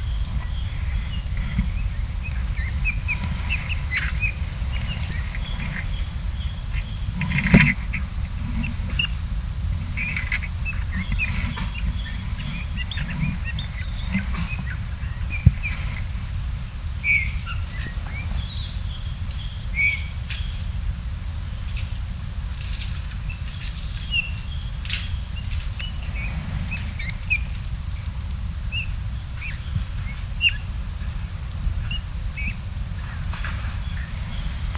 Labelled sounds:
Eurasian Bullfinch (Pyrrhula pyrrhula)